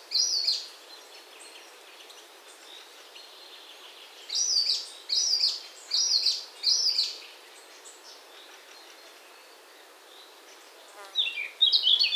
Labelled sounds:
Icterine Warbler (Hippolais icterina)
- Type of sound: song